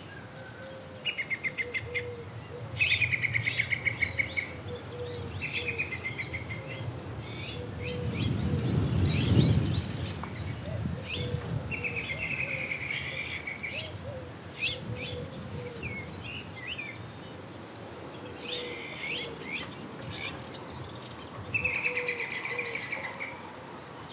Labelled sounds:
Iberian Green Woodpecker (Picus sharpei)
- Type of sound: call